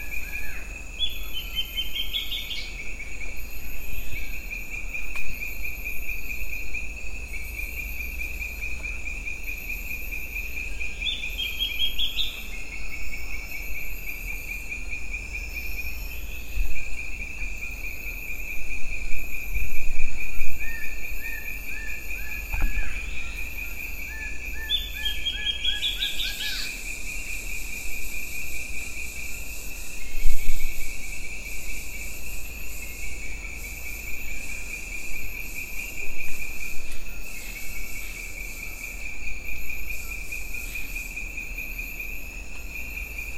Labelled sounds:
Guianan Warbling Antbird (Hypocnemis cantator)
- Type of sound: song
- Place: Presidente Figueiredo, Presidente Figueiredo, Amazonas, Brazil
- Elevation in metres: 90
- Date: 2014-11-25 05:44